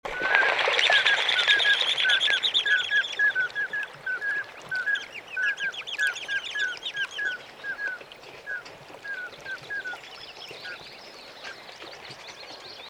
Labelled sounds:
Common Scoter (Melanitta nigra)
- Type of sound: call
- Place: An Gearasdan, Na Gàidhealtachd, Scotland, United Kingdom
- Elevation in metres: 0
- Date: 2021-04-24 13:11